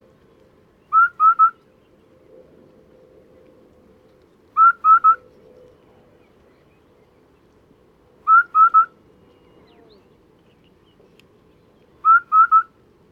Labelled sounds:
Streak-breasted Scimitar Babbler (Pomatorhinus ruficollis)
- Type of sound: song
- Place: Tai Mo Shan, Tsuen Wan District, New Territories, Hong Kong SAR, China
- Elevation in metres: 600
- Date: 2014-04-17 11:30